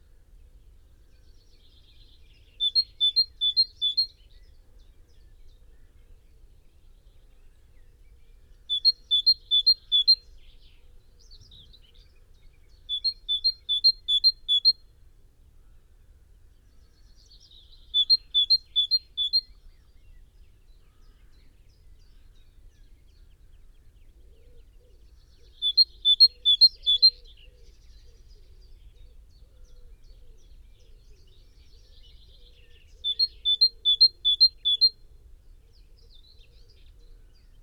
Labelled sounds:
Great Tit (Parus major)
- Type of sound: song
- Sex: male
- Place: Ryedale District (near Helperthorpe), North Yorkshire, England, United Kingdom
- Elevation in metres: 80
- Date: 2013-06-29 06:40